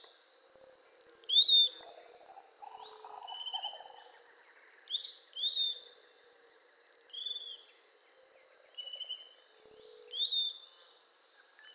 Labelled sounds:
Green Ibis (Mesembrinibis cayennensis)
- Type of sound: call